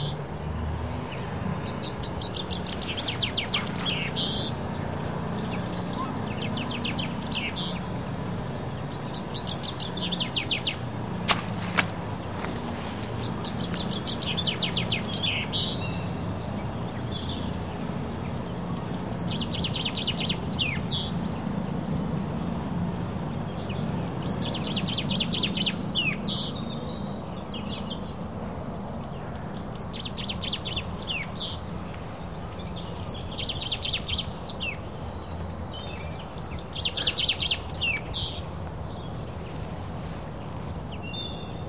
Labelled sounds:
Common Chaffinch (Fringilla coelebs)
- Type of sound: song